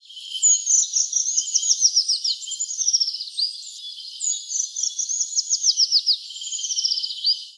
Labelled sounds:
Eurasian Treecreeper (Certhia familiaris)
- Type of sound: song
- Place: Riesewohld, Dithmarschen, Schleswig-Holstein, Germany
- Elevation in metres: 26
- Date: 2007-04-21